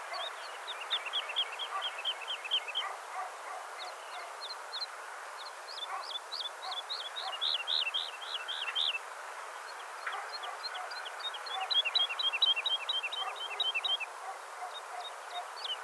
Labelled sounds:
Woodlark (Lullula arborea)
- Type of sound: song